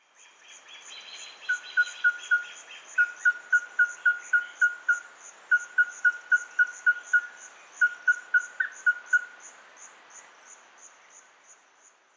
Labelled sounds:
Yellow-rumped Tinkerbird (Pogoniulus bilineatus)
- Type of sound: song
- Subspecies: leucolaimus
- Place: Forêt de Boukitingo, Oussouye, Casamance, Senegal
- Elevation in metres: 30
- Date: 2019-07-04 09:10
- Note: full song series